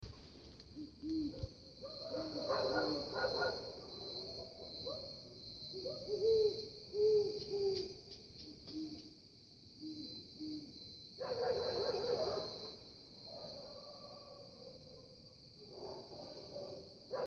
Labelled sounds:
Great Horned Owl (Bubo virginianus)
- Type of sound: song
- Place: Ciudad Arce, La Libertad, El Salvador
- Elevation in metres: 550
- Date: 2019-08-16 23:30